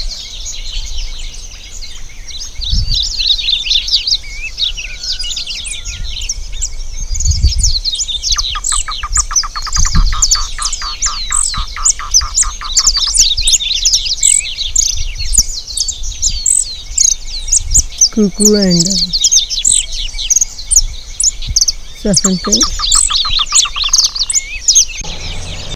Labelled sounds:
Dark-billed Cuckoo (Coccyzus melacoryphus)